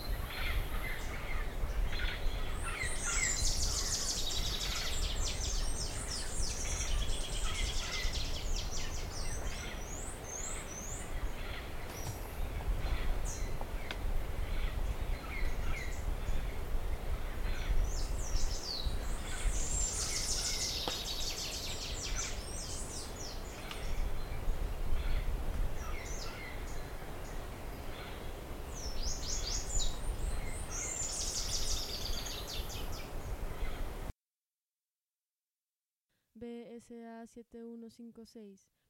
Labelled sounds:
Dusky-headed Brushfinch (Atlapetes fuscoolivaceus)